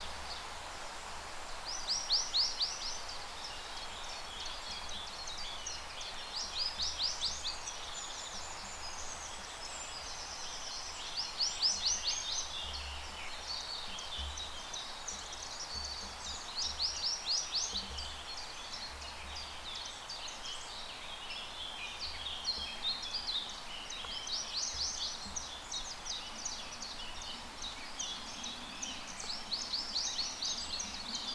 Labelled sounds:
Marsh Tit (Poecile palustris)
- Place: Great Britain (near Landford), Wiltshire, England, United Kingdom
- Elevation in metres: 70
- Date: 2021-05-14 12:39